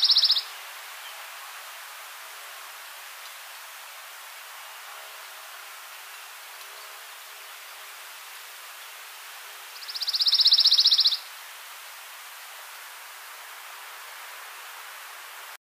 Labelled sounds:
Pine Warbler (Setophaga pinus)
- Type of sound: song